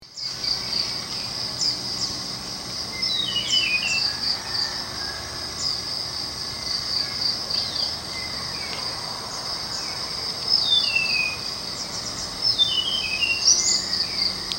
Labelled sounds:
Mangrove Blue Flycatcher (Cyornis rufigastra)
- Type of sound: song
- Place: Currimao, Ilocos Norte, Ilocos Region, Philippines
- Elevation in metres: 10
- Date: 2015-04-03 05:47
- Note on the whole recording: Bird was calling from a dense thicket beside a glade situated near the beach